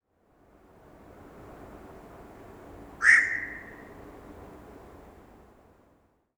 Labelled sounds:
Black-crowned Night Heron (Nycticorax nycticorax)
- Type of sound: call, flight call
- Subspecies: nycticorax
- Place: Tianlin Community, Shanghai, China
- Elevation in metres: 10
- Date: 2022-12-10 06:08